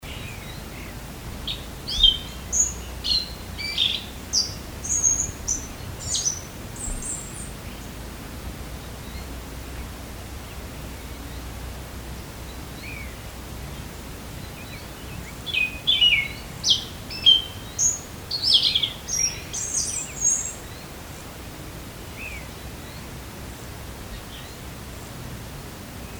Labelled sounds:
Andean Slaty Thrush (Turdus nigriceps)
- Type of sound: song
- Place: Chuquisaca: Virquipampa Campamento, 14.2 km SE Padilla, Bolivia
- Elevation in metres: 2630
- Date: 2023-01-16 09:20